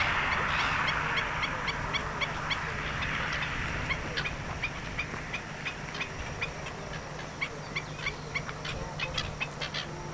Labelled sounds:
Black-necked Stilt (Himantopus mexicanus)
- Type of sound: call
- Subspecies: mexicanus
- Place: Puerto Eten, Lambayeque, Peru
- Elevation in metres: 0
- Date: 2014-05-14 09:30